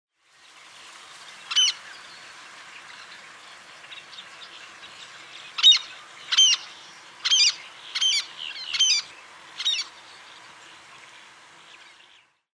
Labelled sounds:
Least Tern (Sternula antillarum)
- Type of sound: flight call
- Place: Viera Wetlands, Florida, United States
- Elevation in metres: 10
- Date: 2014-04-17 10:04
- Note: flying over freshwater marsh